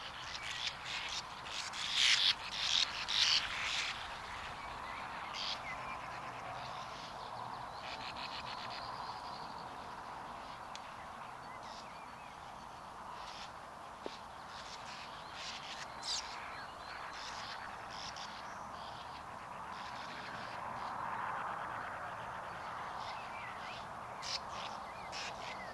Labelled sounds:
Sand Martin (Riparia riparia)